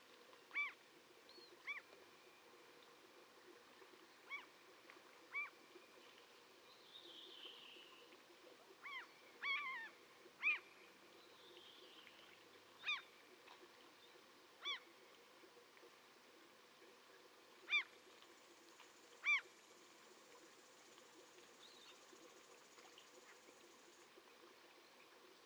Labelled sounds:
Common Gull (Larus canus)
- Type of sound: flight call
- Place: Tähtvere Parish, Tartu maakond, Estonia
- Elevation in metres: 30
- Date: 2020-07-06 21:00